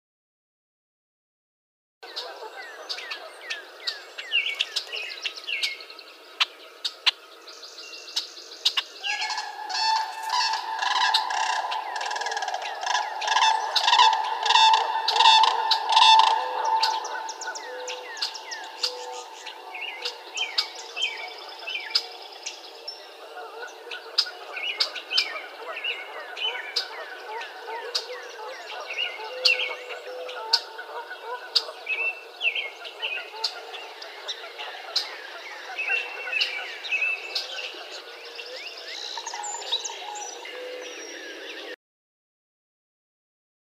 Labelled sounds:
Sandhill Crane (Antigone canadensis)
- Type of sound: call
- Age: adult
- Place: Harmony (near Panama), Chautauqua County, New York, United States
- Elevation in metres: 440
- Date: 2023-04-21 08:30
- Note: 55° F Clear, Wind 1 on the Beaufort Scale. Old RR Right-of-way through 1,300-acre marsh. High Pass Filter Used at 250 hZ, Normalized to -3dB. Background Species: Canada Goose, Red-winged Blackbird, Mourning Dove, Swamp Sparrow